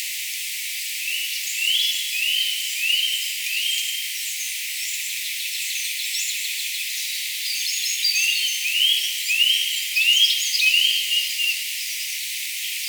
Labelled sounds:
Eurasian Nuthatch (Sitta europaea)
- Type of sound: call
- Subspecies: asiatica
- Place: Baikal Ringing Station, Tankhoy, Irkutsk, Russian Federation
- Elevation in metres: 440
- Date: 2018-06-09 13:00